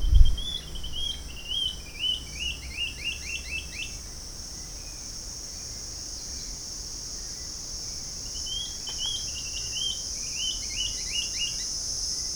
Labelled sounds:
Brown-billed Scythebill (Campylorhamphus pusillus)
- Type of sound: song